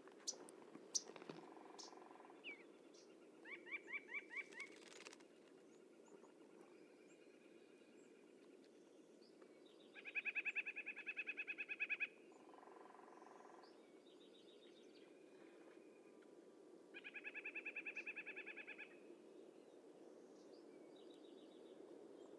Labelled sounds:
White-breasted Nuthatch (Sitta carolinensis)